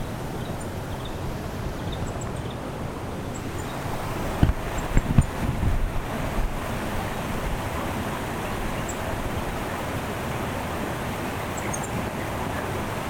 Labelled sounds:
Spangle-cheeked Tanager (Tangara dowii)
- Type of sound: call
- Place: Savegre Valley, Costa Rica
- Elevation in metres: 2400
- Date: 2022-04-07 06:00